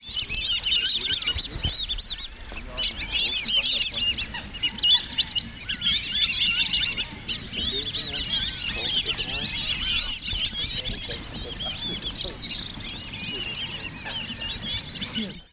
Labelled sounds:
Black-bellied Whistling Duck (Dendrocygna autumnalis)
- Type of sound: flight call
- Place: Los Llanos, Apure, Venezuela
- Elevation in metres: 90
- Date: 2012-02-02 00:00